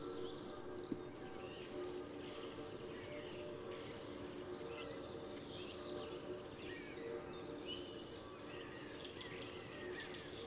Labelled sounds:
Short-toed Treecreeper (Certhia brachydactyla)
- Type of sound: song
- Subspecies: brachydactyla
- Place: Leipzig, Volkshain Stünz, Germany
- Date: 2010-04-04 07:17